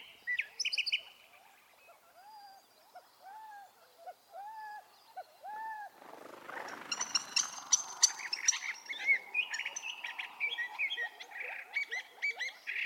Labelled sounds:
Curve-billed Thrasher (Toxostoma curvirostre)
- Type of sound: song